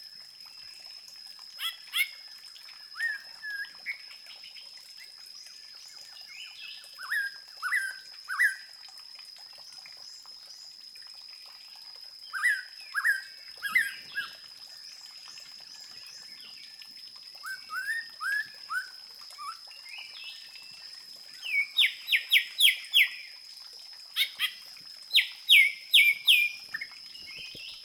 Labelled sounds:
Greater Racket-tailed Drongo (Dicrurus paradiseus)
- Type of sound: call
- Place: Wat Tham Prathun (Tham Prathun Temple), Chonburi, Thailand
- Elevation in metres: 170
- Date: 2020-05-18 13:00